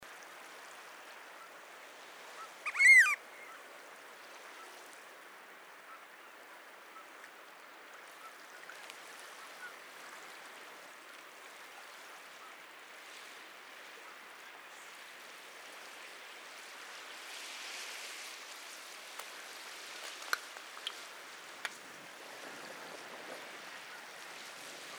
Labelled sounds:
Variable Oystercatcher (Haematopus unicolor)
- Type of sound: call
- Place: Akaroa, Canterbury, New Zealand
- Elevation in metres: 0
- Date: 2014-12-05 09:30
- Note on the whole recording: Alarm vocalizations from a bird first on the ground, then in flight. The bird had been foraging on a pebble beach as I approached, and started to vocalize as I did so, then ran ahead of me and finally took flight